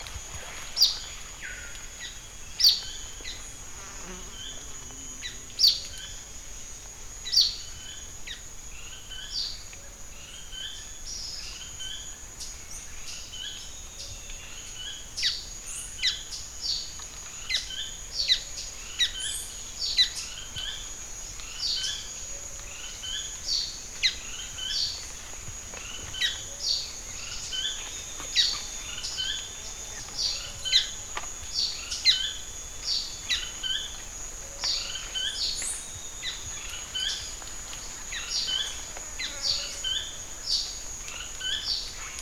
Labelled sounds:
Dot-winged Antwren (Microrhopias quixensis)
- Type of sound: call
- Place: Rio Cristalino Jungle Lodge, Mato Grosso, Brazil
- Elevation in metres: 200
- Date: 2005-07-21 11:30
- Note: ID certainty 100%. (Archiv. tape 372 side B track 10 seq. A)